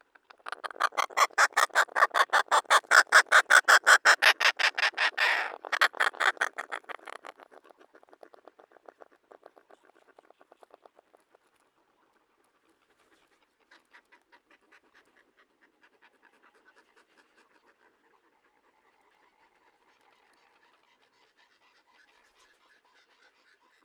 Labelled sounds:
Antarctic Petrel (Thalassoica antarctica)